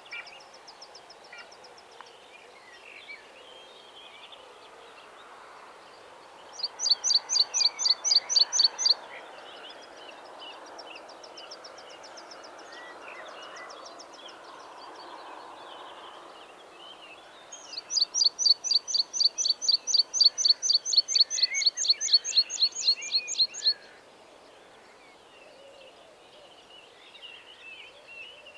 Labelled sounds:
Meadow Pipit (Anthus pratensis)
- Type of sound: song